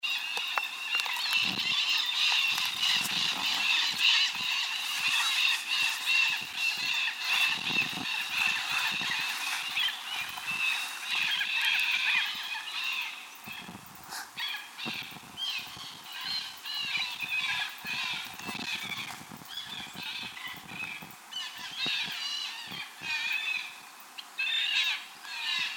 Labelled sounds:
Golden-plumed Parakeet (Leptosittaca branickii)
- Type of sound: call
- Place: Valladolid, Palanda, Zamora-Chinchipe, Ecuador
- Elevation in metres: 2900
- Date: 2014-12-18 11:30
- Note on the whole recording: Birds that were nesting in the nest box down in the valley were flying in gorups of a few individuals. Recorded from the dirt road that leads to main road and finally to the reserve head quarters in about a mile or so